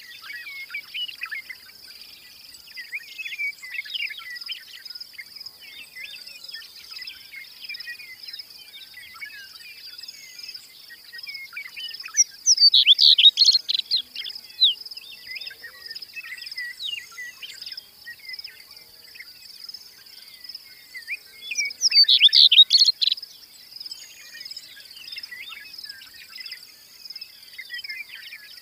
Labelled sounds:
Chestnut-collared Longspur (Calcarius ornatus)